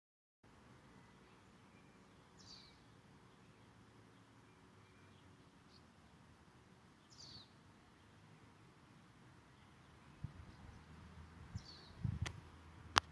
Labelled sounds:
White Wagtail (Motacilla alba)
- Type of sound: call
- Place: Castel Focognano (near Rassina), Provincia di Arezzo, Toscana, Italy
- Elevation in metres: 300
- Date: 2022-05-17 19:30